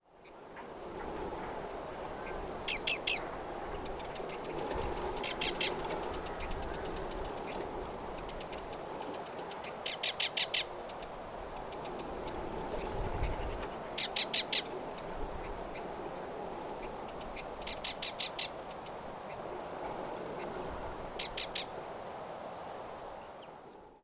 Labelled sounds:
Sardinian Warbler (Curruca melanocephala)
- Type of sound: call
- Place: Marjal dels Moros (Sagunt), Valencia, Comunidad Valenciana, Spain
- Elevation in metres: 0
- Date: 2021-02-10 09:42